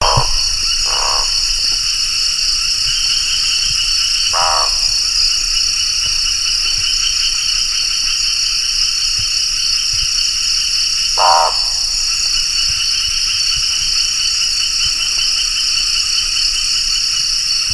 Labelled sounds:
Biak Scops Owl (Otus beccarii)
- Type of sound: call
- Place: Biak, Papua Barat (West Papua), Indonesia
- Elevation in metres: 120
- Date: 2017-10-07 19:00